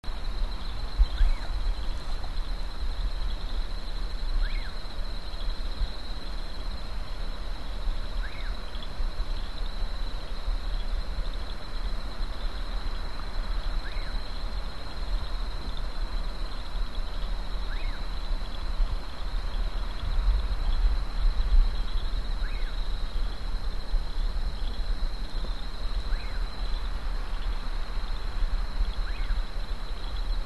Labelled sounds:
Pauraque (Nyctidromus albicollis)
- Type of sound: call
- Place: Quebrada Shambo, Zona Reservada Laquipampa, Ferrenafe, Lambayeque, Peru
- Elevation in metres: 1400
- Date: 2006-02-18 5:38
- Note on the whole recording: initially ID'd as Pauraque, then as Scrub Nightjar, then again as Pauraque